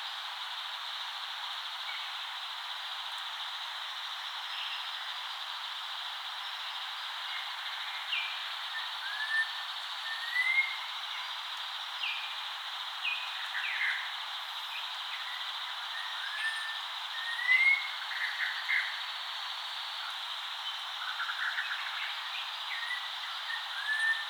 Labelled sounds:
Tanzanian Illadopsis (Illadopsis distans)
- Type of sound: song